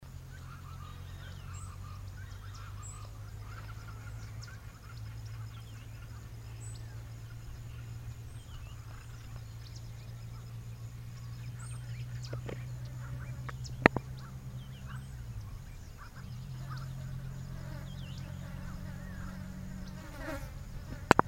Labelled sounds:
Plain Chachalaca (Ortalis vetula)
- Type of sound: song
- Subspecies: vetula
- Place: Laguna Villa Royal, Caserío La Paz, Honduras
- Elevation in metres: 1000
- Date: 2015-11-01 08:00